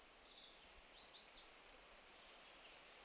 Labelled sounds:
Short-toed Treecreeper (Certhia brachydactyla)
- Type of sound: song
- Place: Gmina Ostrów, Ropczyce-Sędziszów County, Podkarpackie Voivodeship, Poland
- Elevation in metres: 200
- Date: 2021-03-14 12:00